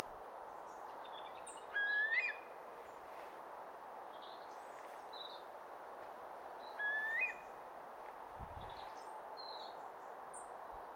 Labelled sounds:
Eurasian Curlew (Numenius arquata)
- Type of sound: flight call
- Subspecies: arquata
- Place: Hervester Bruch, Dorsten (Recklinghausen), Germany
- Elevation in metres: 30
- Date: 2020-10-09 13:38